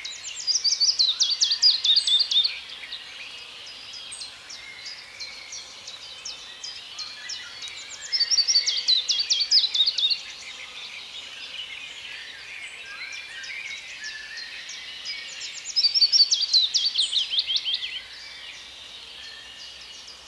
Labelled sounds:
Willow Warbler (Phylloscopus trochilus)